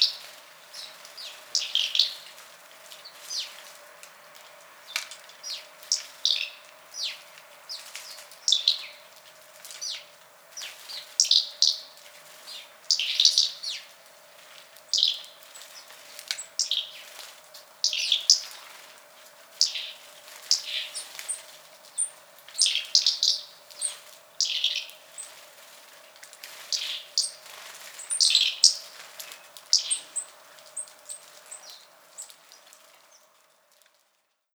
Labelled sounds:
European Robin (Erithacus rubecula)
- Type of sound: call